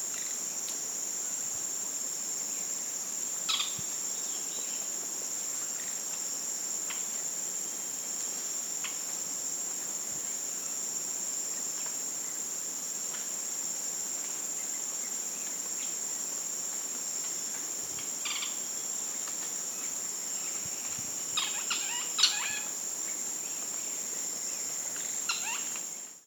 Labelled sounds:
Olive-backed Foliage-gleaner (Automolus infuscatus)
- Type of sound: call